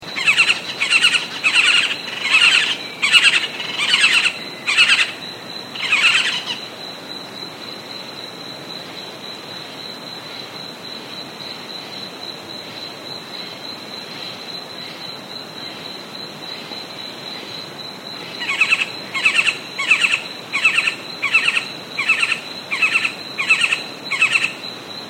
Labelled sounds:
Yellow-tufted Woodpecker (Melanerpes cruentatus)
- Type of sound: call
- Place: Serranía Pilón, Pilón Lajas Biosphere Reserve, Beni, Bolivia
- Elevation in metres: 350
- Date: 1998-02-07 8:00
- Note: Two birds. At 700 m. LNS #88044